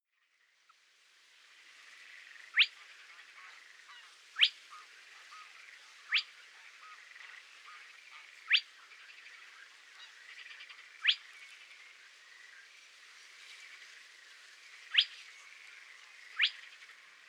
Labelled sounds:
Spotted Crake (Porzana porzana)
- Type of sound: song
- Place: Reeuwijk, Reeuwijk, South Holland, Netherlands
- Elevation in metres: 0
- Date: 2021-06-20 23:14